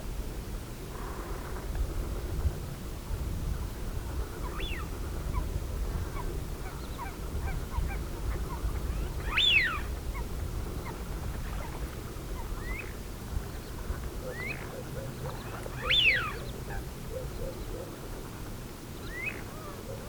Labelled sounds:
Eurasian Wigeon (Mareca penelope)
- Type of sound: call